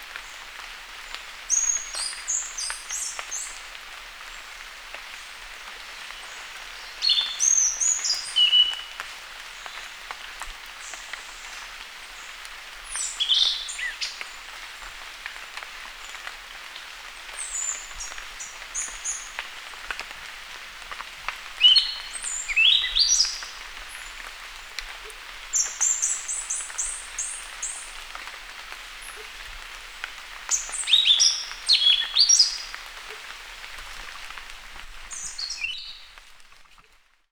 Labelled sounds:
Pale-eyed Thrush (Turdus leucops)
- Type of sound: song